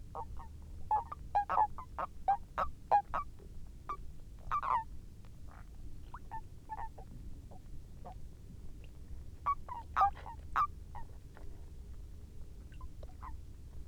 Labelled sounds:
Common Toad (Bufo bufo)
- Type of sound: advertisement call